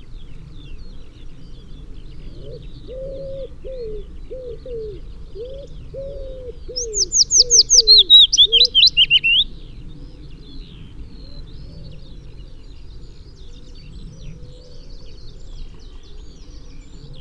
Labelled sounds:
Willow Warbler (Phylloscopus trochilus)
- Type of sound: song